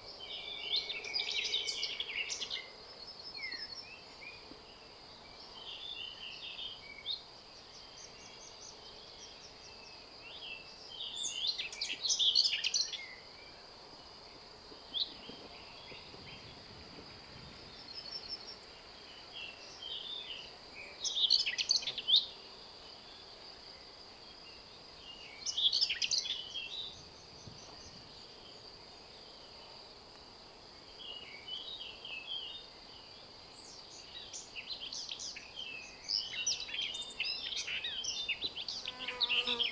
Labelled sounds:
Common Whitethroat (Curruca communis)